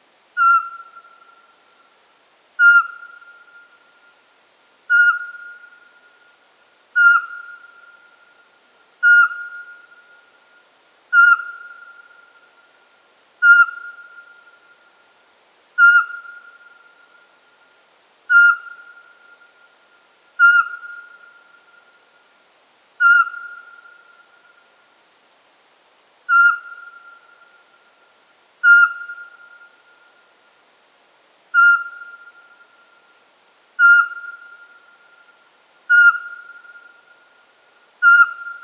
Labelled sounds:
Eurasian Pygmy Owl (Glaucidium passerinum)
- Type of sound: song